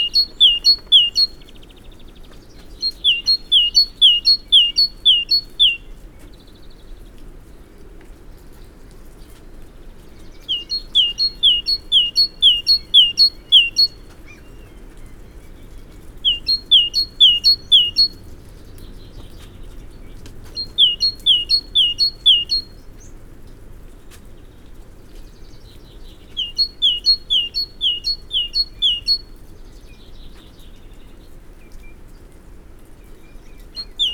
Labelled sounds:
Great Tit (Parus major)
- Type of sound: song